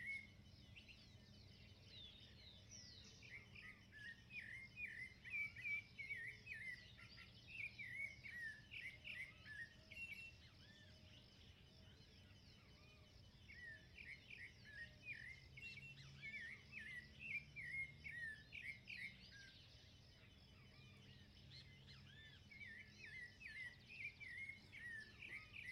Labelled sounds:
Rufous-bellied Thrush (Turdus rufiventris)
- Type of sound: song